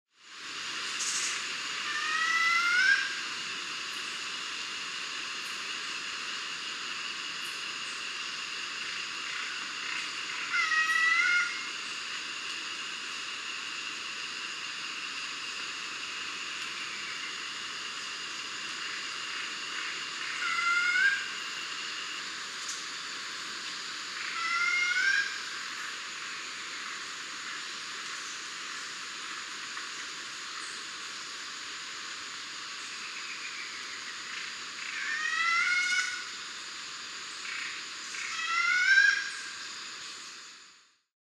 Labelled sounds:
Guianan Toucanet (Selenidera piperivora)